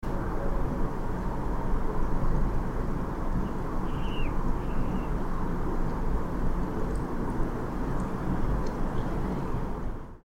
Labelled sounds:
Water Rail (Rallus aquaticus)
- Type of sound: nocturnal flight call
- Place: Pihlajamäki, Helsinki, Uusimaa, Finland
- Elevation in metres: 40
- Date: 2024-04-01 00:19